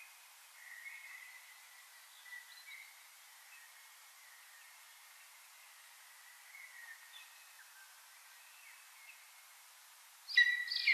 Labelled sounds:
Lesser Spotted Eagle (Clanga pomarina)
- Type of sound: call